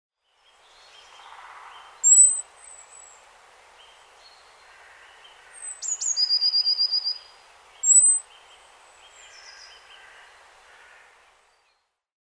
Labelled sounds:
European Robin (Erithacus rubecula)
- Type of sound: "hawk" alarm
- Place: Northaw, Herts, United Kingdom
- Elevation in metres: 120
- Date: 2013-04-08 07:30
- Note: bird calling 2 metres away in full view